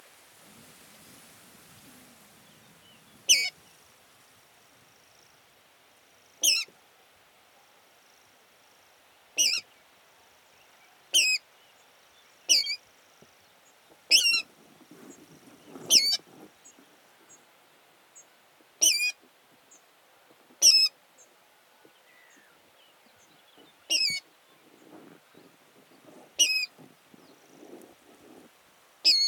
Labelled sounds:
Water Rail (Rallus aquaticus)
- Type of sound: alarm call
- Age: adult
- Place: Ponthoile, Somme, Hauts-de-France, France
- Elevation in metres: 0
- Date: 2020-06-30 13:37